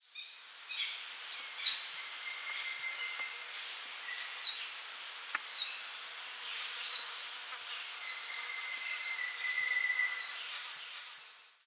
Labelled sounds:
Chestnut-flanked White-eye (Zosterops erythropleurus)
- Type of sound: call
- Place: Doi Pha Hom Pok National Park (Doi Lang East), Thailand
- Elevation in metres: 1800
- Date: 2020-12-16 15:54